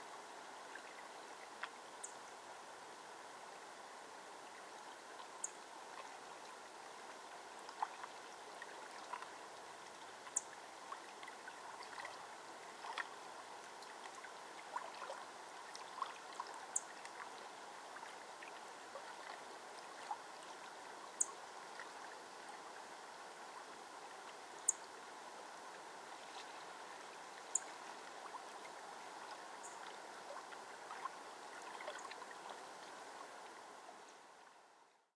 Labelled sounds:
Song Thrush (Turdus philomelos)
- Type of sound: call